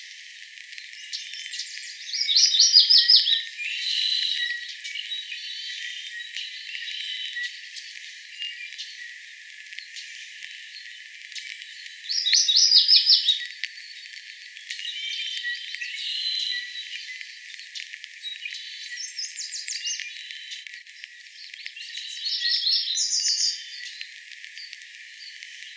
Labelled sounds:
American Yellow Warbler (Setophaga aestiva)
- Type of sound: song
- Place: Sweetwater Wetlands, Pima County, Arizona, United States
- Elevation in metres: 700
- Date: 2017-05-09 18:30